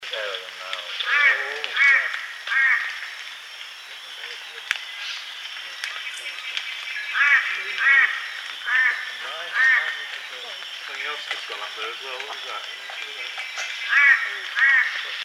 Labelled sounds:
Torresian Crow (Corvus orru)
- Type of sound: call
- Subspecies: orru
- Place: Central Province, Papua New Guinea
- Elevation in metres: 380
- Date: 2007-06-19 11:56